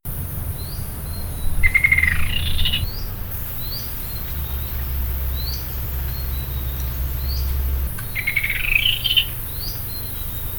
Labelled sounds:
Rusty-winged Antwren (Herpsilochmus frater)
- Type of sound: song
- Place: Río Mono Bridge, Bayano, Panama
- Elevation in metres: 90
- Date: 2018-01-07 10:06